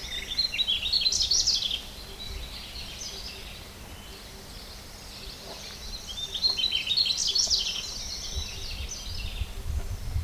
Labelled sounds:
Mugimaki Flycatcher (Ficedula mugimaki)
- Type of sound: song